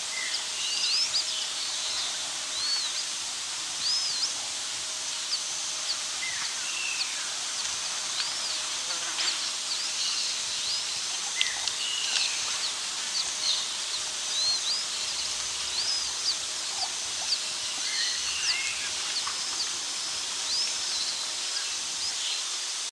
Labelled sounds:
Double-toothed Kite (Harpagus bidentatus)
- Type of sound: call